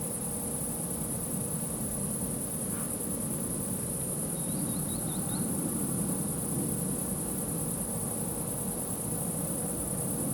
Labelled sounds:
Green Sandpiper (Tringa ochropus)
- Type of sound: nocturnal flight call
- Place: Rochefort, Namur, Wallonie, Belgium
- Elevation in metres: 240
- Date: 2023-08-16 23:35